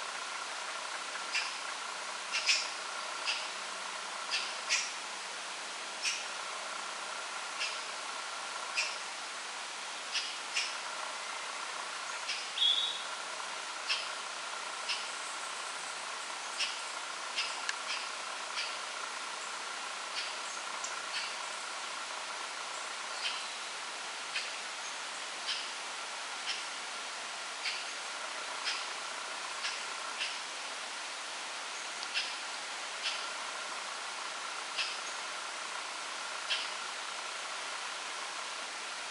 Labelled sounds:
Band-backed Wren (Campylorhynchus zonatus)
- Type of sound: call